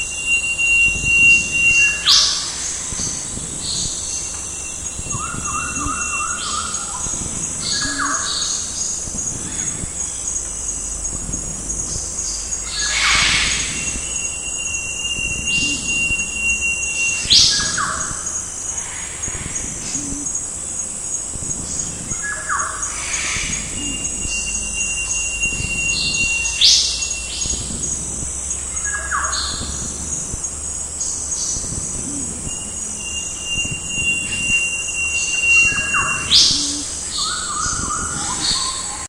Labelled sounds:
Blue Jewel-babbler (Ptilorrhoa caerulescens)